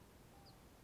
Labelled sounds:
Ortolan Bunting (Emberiza hortulana)
- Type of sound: nocturnal flight call
- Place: Gmina Osieczna (near Osieczna), leszczyński, Greater Poland Voivodeship, Poland
- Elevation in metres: 100
- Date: 2021-09-05 01:44